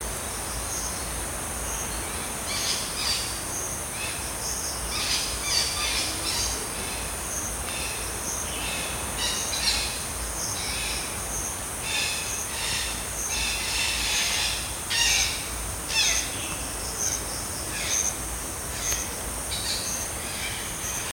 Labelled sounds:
Long-tailed Parakeet (Psittacula longicauda)
- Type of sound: call, flight call
- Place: South Andaman, Andaman and Nicobar Islands, India
- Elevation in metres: 10
- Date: 2019-08-14 10:30